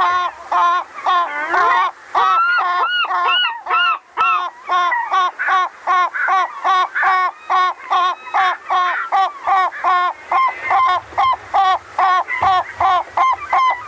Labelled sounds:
Glaucous-winged Gull (Larus glaucescens)
- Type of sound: call